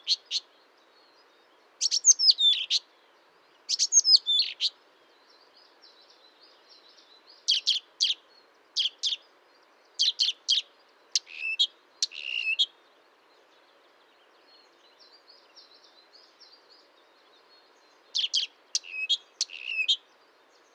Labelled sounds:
Blyth's Reed Warbler (Acrocephalus dumetorum)
- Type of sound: song